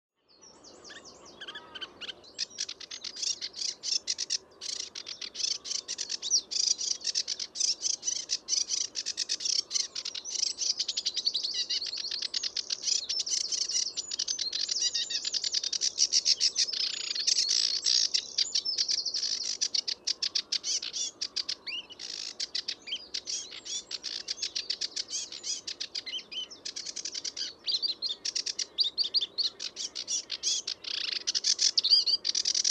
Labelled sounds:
Sedge Warbler (Acrocephalus schoenobaenus)
- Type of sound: song
- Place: Mechels Broek, Mechelen, Antwerpen, Belgium
- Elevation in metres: 0
- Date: 2020-04-16 09:45